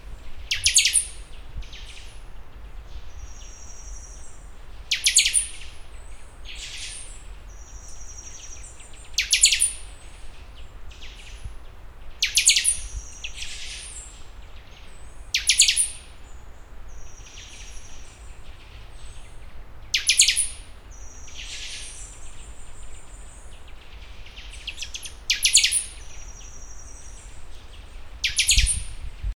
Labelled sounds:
Buffy-fronted Seedeater (Sporophila frontalis)
- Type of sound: song